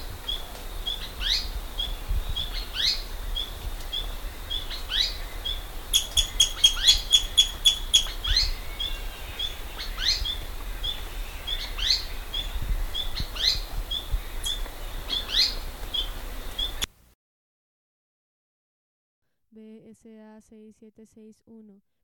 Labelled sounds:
Azara's Spinetail (Synallaxis azarae)